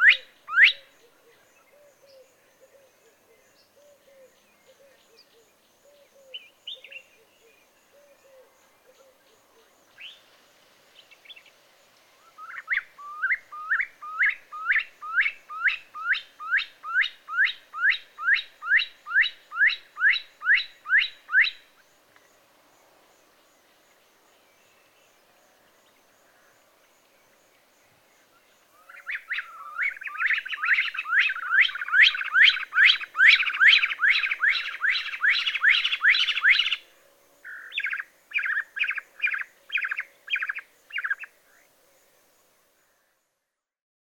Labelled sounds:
Stone Partridge (Ptilopachus petrosus)
- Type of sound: song